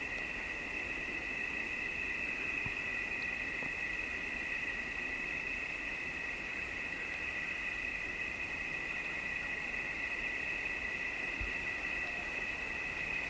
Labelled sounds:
Fea's Petrel (Pterodroma feae)